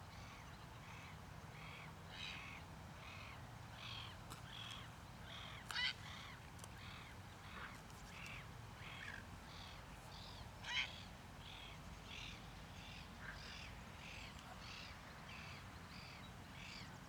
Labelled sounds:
Grey Heron (Ardea cinerea)
- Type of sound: flight call
- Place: Wijk bij Duurstede, Wijk bij Duurstede, Utrecht, Netherlands
- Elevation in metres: 5
- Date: 2019-08-31 09:30